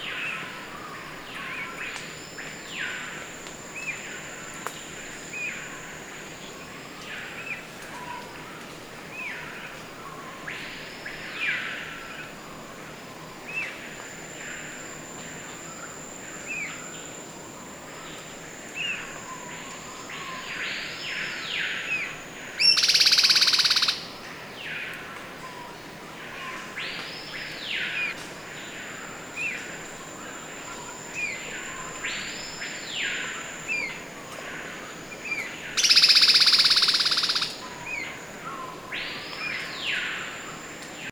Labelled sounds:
East Amazonian Fire-eye (Pyriglena leuconota)
- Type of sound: canto